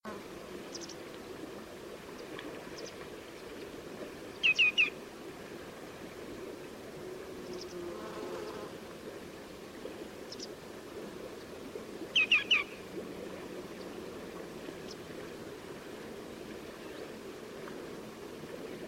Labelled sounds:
Common Greenshank (Tringa nebularia)
- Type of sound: call
- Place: Landsort, Sweden
- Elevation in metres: 15
- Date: 2012-08-28
- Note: Calls from diurnally migrating bird early morning